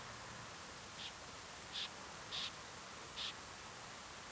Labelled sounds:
Common Snipe (Gallinago gallinago)
- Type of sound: flight call, nocturnal flight call
- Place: Gif-sur-Yvette, Essonne, Île-de-France, France
- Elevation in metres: 60
- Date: 2020-11-29 17:30